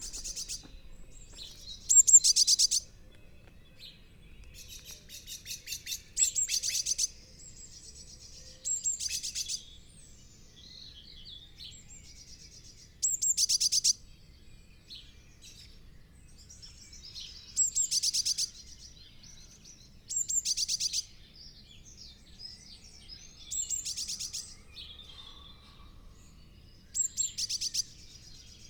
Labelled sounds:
Eurasian Blue Tit (Cyanistes caeruleus)
- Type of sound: song
- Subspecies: obscurus
- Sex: male
- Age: adult
- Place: Ryedale District (near Helperthorpe), North Yorkshire, England, United Kingdom
- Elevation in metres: 80
- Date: 2020-04-17 05:25
- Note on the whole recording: Blue tit call ... dpa 4060s in parabolic to Mix Pre3 ... not filtered ... background noise ... after 0:35 don't know if it is the blue tit something goes slightly stratuspherical ... sonically